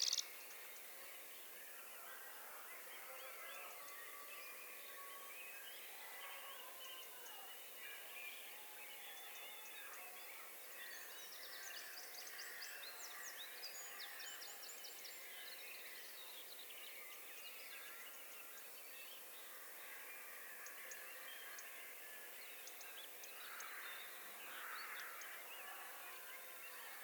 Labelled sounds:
Common Blackbird (Turdus merula)